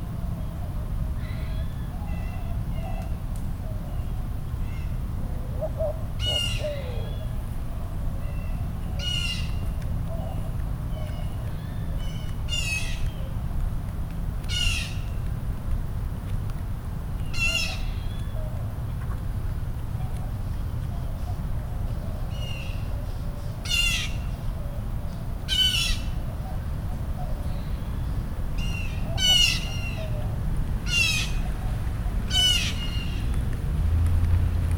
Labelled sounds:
Blue Jay (Cyanocitta cristata)
- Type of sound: song